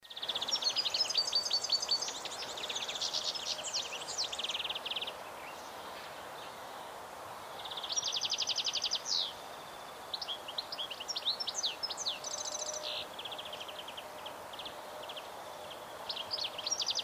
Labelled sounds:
European Goldfinch (Carduelis carduelis)
- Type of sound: song
- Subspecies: parva
- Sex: male
- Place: parque del alamillo, sevilla, andalucía, Spain
- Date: 2015-04-15